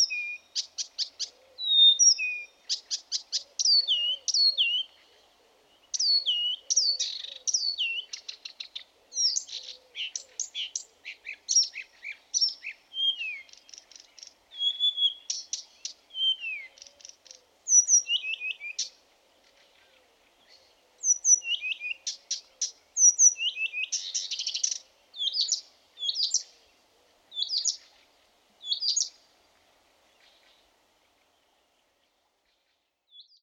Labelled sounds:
Blyth's Reed Warbler (Acrocephalus dumetorum)
- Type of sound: song